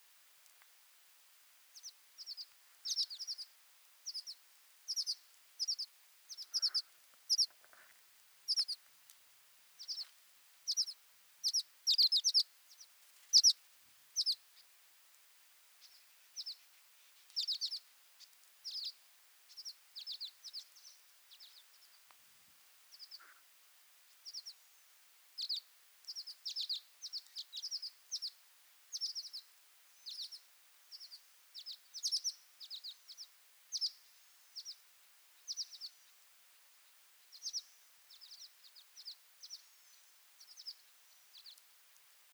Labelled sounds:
Violet-green Swallow (Tachycineta thalassina)
- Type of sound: call